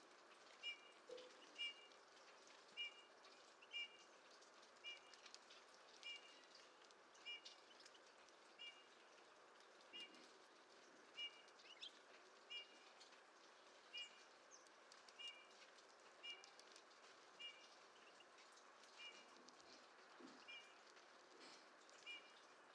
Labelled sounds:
Eurasian Bullfinch (Pyrrhula pyrrhula)
- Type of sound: call
- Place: Gaaden (near Gaaden bei Mödling), Mödling, Niederösterreich, Austria
- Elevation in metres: 320
- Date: 2023-12-07 16:00
- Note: nordic ssp., winter guest